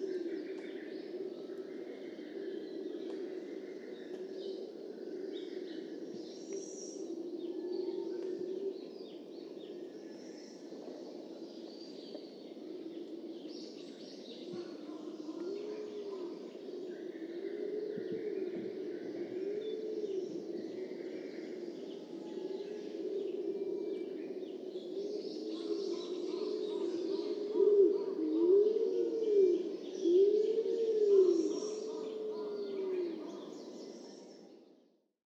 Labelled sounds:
Japanese Wood Pigeon (Columba janthina)